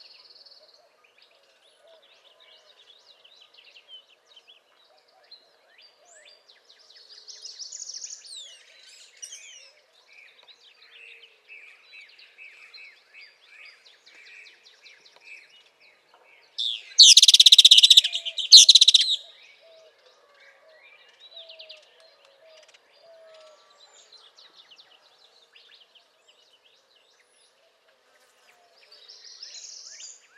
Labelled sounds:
Rose-throated Becard (Pachyramphus aglaiae)
- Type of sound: call